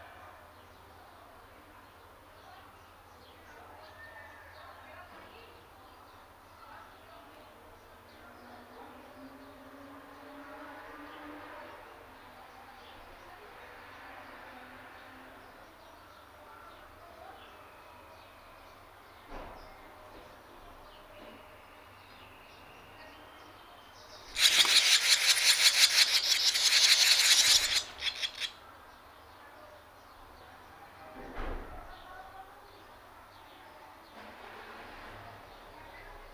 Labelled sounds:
Barn Swallow (Hirundo rustica)
- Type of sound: begging call